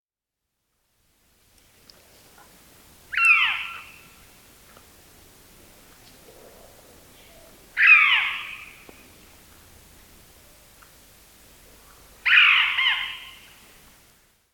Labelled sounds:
Australian Owlet-nightjar (Aegotheles cristatus)
- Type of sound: song
- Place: Capertee National Park, NSW, Australia
- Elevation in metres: 440
- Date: 2015-08-21 04:00